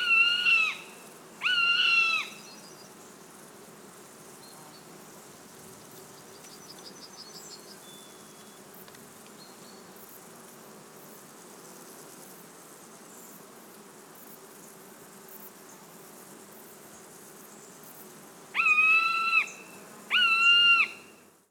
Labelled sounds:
Common Buzzard (Buteo buteo)
- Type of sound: call